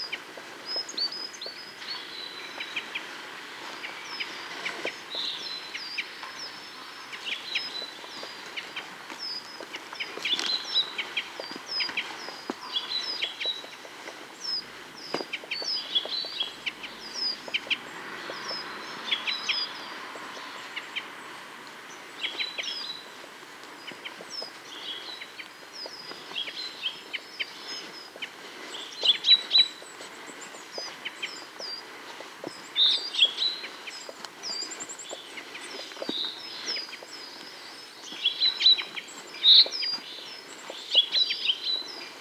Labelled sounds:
Red Crossbill (Loxia curvirostra)
- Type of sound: call